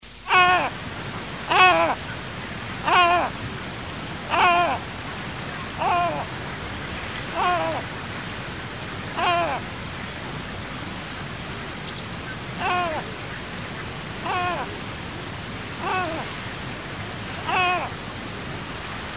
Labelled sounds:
Great Black-backed Gull (Larus marinus)
- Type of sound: call
- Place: Hallands Väderö, Sweden
- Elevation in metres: 5
- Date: 2018-05-19 05:29